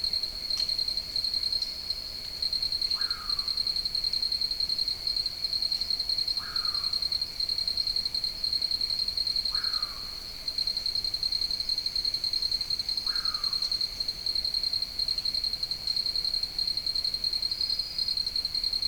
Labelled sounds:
Ocellated Poorwill (Nyctiphrynus ocellatus)
- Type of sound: song